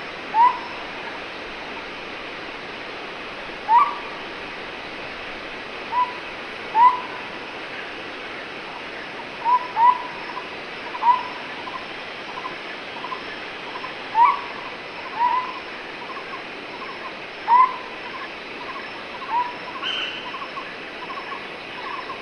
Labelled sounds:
Green-eared Barbet (Psilopogon faiostrictus)
- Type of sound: call